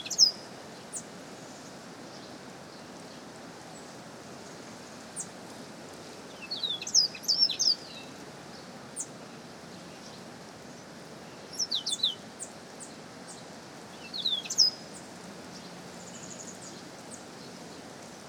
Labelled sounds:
Yellow-fronted Canary (Crithagra mozambica)
- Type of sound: song